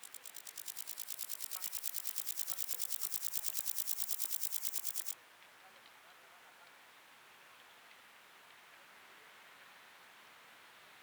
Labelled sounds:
French Grasshopper (Chorthippus saulcyi)
- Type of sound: calling song